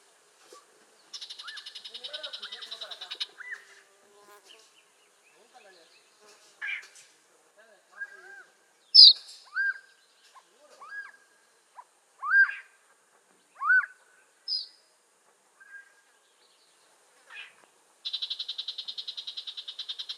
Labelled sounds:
Elegant Quail (Callipepla douglasii)